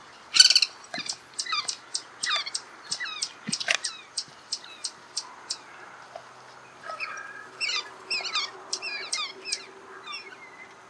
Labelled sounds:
Guira Cuckoo (Guira guira)
- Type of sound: alarm call, call
- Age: adult
- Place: Cristianópolis, Fazenda Marco Polo - Goiás, Brazil
- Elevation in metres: 800
- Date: 2022-07-09 17:53